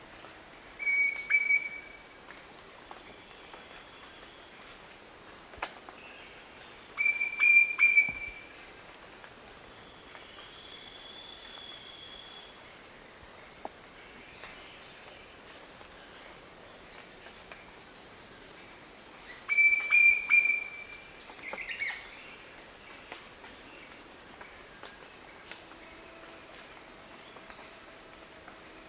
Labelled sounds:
Ringed Woodpecker (Celeus torquatus)
- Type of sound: call